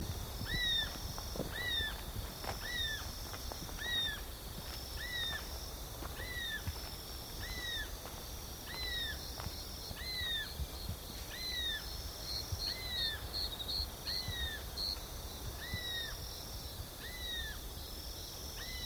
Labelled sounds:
North Island Brown Kiwi (Apteryx mantelli)
- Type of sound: call
- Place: Te Tii, Far North District, Northland, New Zealand
- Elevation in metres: 40
- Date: 2020-01-17 22:30